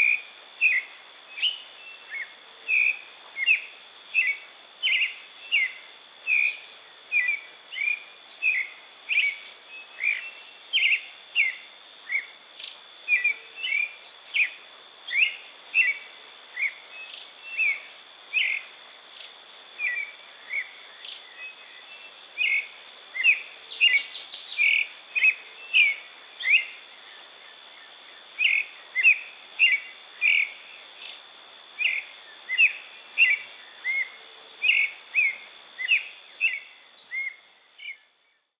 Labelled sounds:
Creamy-bellied Thrush (Turdus amaurochalinus)
- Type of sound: song